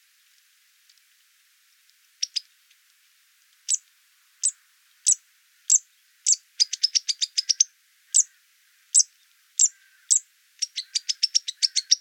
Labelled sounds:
Zitting Cisticola (Cisticola juncidis)
- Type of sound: alarm call, song
- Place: Albussac, Corrèze, Nouvelle-Aquitaine, France
- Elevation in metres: 500
- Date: 2024-03-04 13:47